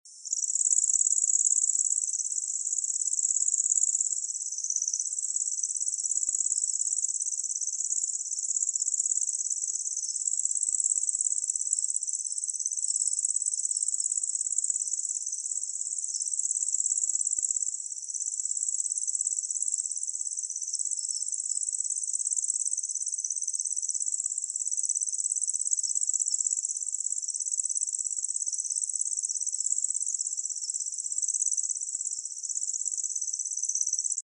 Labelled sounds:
Lanceolated Warbler (Locustella lanceolata)
- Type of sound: song
- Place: Petropavlovsk, Russian Federation
- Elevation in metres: 6
- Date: 1997-06-14